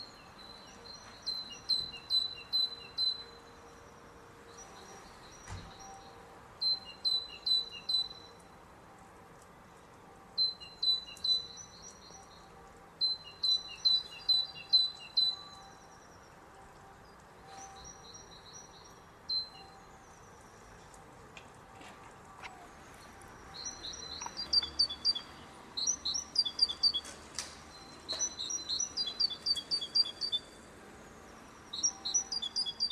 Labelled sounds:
Great Tit (Parus major)
- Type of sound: song